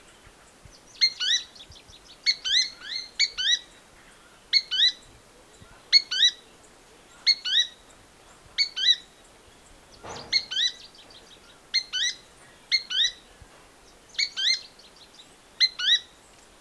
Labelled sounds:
Rufous Spinetail (Synallaxis unirufa)
- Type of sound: song